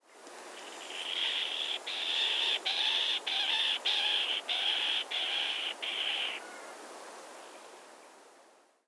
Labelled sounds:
Black Rail (Laterallus jamaicensis)
- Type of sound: call
- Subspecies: salinasi
- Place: Desembocadura del rio Maipo, Chile
- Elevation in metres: 0
- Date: 2022-04-16 11:00
- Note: Playback response to Song (SouthAmerica) 220416_002 - BR001 - Growl 1.mp3